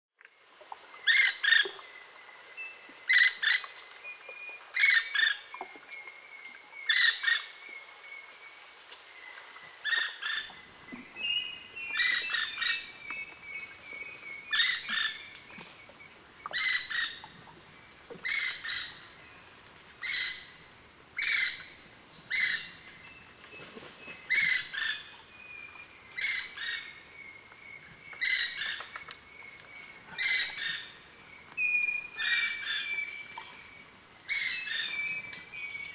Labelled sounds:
African Grey Woodpecker (Dendropicos goertae)
- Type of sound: call
- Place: Tendaba, Kiang Central, North Bank Division, Gambia
- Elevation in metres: 10
- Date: 2018-06-21 08:00